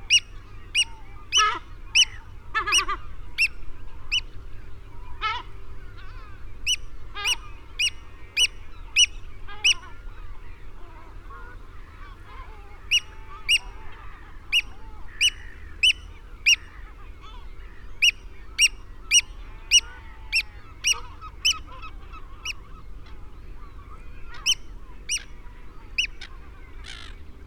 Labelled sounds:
Eurasian Oystercatcher (Haematopus ostralegus)